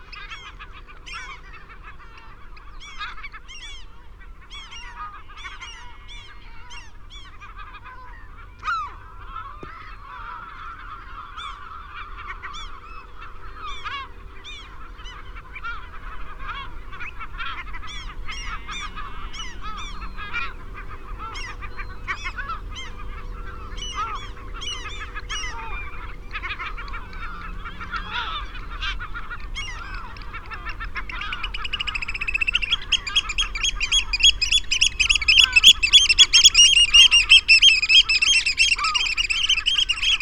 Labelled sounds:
Eurasian Oystercatcher (Haematopus ostralegus)